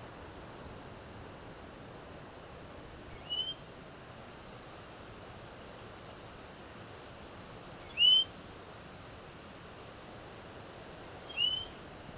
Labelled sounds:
Spectacled Finch (Callacanthis burtoni)
- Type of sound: call